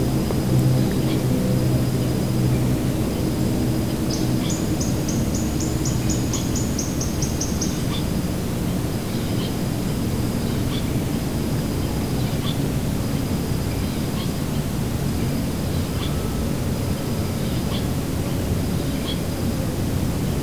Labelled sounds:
King Vulture (Sarcoramphus papa)
- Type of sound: wing sounds